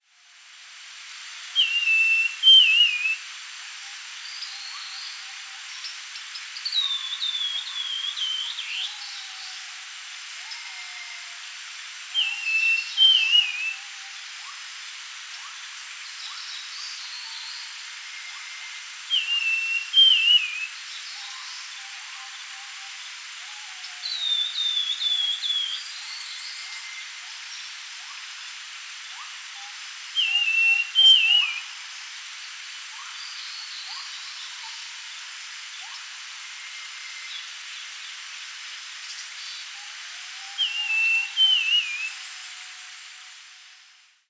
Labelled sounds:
Grey-headed Babbler (Stachyris poliocephala)
- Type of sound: song
- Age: adult
- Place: Mersing (near Jementah), Johor, Malaysia
- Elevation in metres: 50
- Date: 2018-03-11 07:30